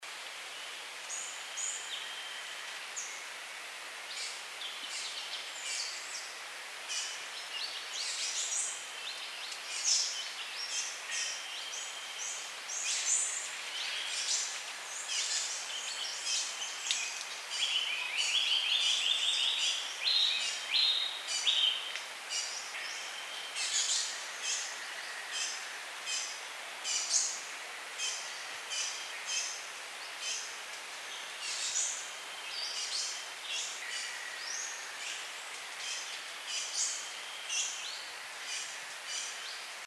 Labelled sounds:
Flame-crested Tanager (Loriotus cristatus)
- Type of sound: begging call, call
- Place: Fazenda Pedra Branca, Estação Ecológica de Murici, Murici, Alagoas, Brazil
- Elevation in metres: 420
- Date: 2017-09-05 12:50
- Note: DCB 736-5